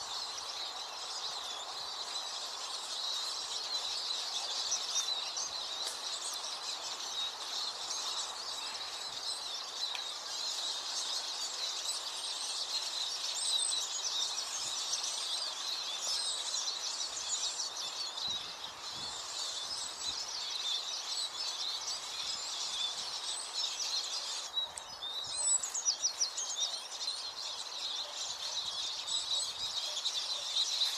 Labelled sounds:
Eurasian Siskin (Spinus spinus)